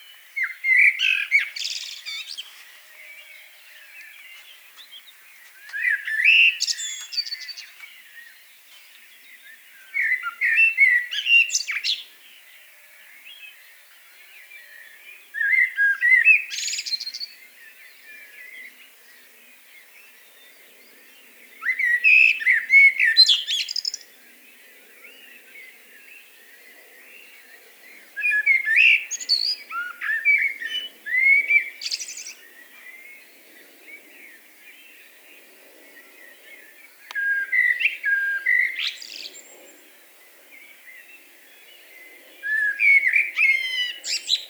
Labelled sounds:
Common Blackbird (Turdus merula)
- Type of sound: dawn song, song
- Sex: male
- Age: adult
- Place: Kirchstr. 23, Hagenheim/Hofstetten, near Landsberg, Oberbayern, Bayern, Germany
- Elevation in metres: 650
- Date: 2022-05-20 04:47